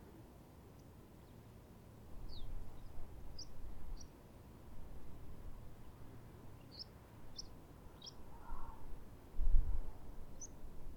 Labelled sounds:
Lapland Longspur (Calcarius lapponicus)
- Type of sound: flight call
- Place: Telpost Vogelwacht Uden (near Schaijk), Landerd, Noord-Brabant, Netherlands
- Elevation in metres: 20
- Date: 2020-10-22 10:28